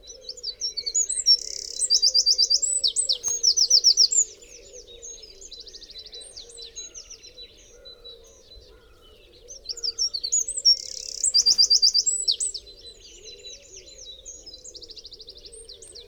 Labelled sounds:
Eurasian Wren (Troglodytes troglodytes)
- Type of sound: song